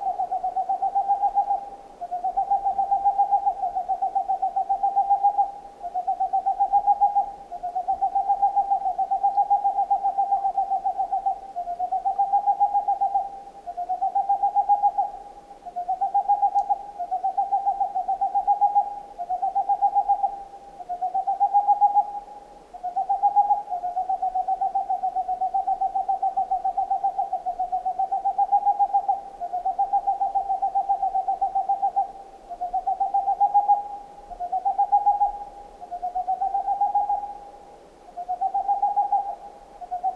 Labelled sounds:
Boreal Owl (Aegolius funereus)